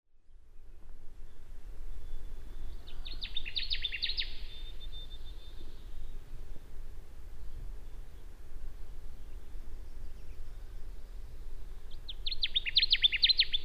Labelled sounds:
Connecticut Warbler (Oporornis agilis)
- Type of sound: song
- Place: Sax-Zim Bog, St. Louis Co., Minnesota, United States
- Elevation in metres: 400
- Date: 2021-06-18 05:38